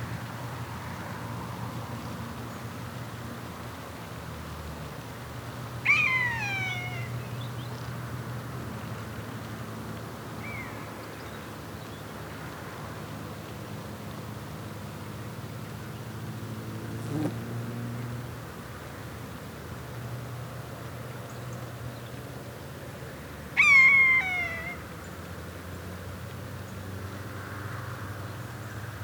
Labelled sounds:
Common Buzzard (Buteo buteo)